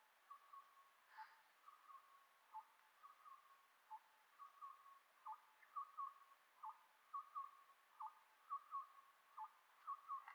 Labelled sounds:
Oriental Scops Owl (Otus sunia)
- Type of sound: song